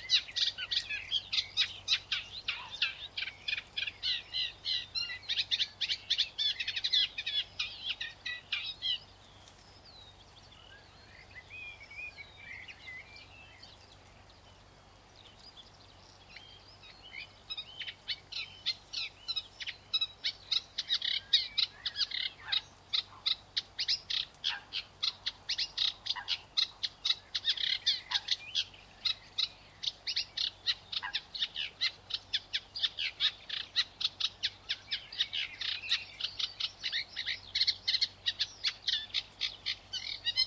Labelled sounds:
Eurasian Reed Warbler (Acrocephalus scirpaceus)
- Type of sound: song